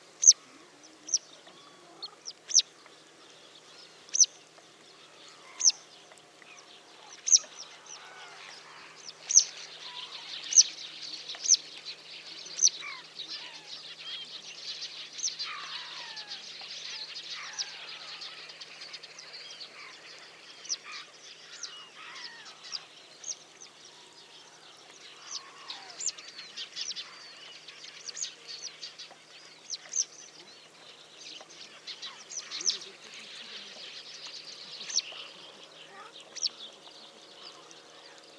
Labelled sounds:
Citrine Wagtail (Motacilla citreola)
- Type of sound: flight call
- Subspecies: citreola
- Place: Durgun, Khovd, Mongolia
- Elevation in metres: 1200
- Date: 2022-09-03 09:00